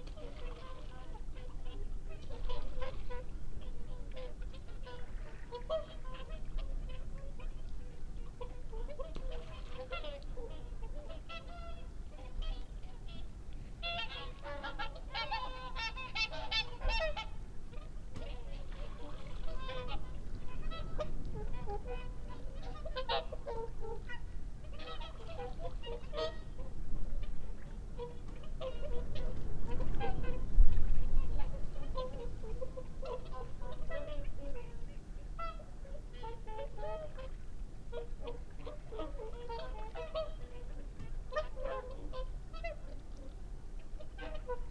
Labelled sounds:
Whooper Swan (Cygnus cygnus)